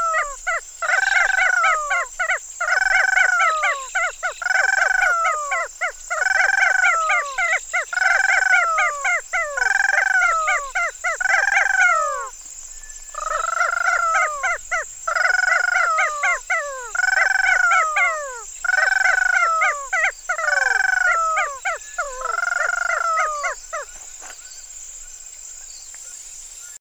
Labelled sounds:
Ash-throated Crake (Mustelirallus albicollis)
- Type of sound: song